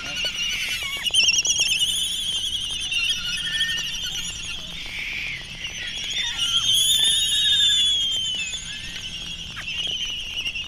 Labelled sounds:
Laysan Albatross (Phoebastria immutabilis)